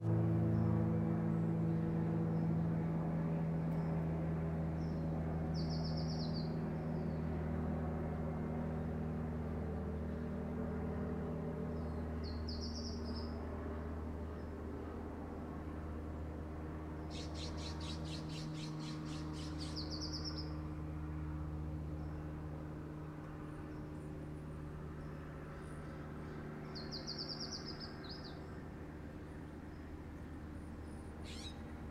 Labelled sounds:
California Towhee (Melozone crissalis)
- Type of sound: song
- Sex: male
- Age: adult
- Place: Arroyo Verde Park (near Ventura), Ventura County, California, United States
- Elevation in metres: 120
- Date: 2022-09-15 08:30
- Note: coordinates are not exactly accurate, I've been hearing this bird in front of my house every morning and Merlin has not returned any ID on it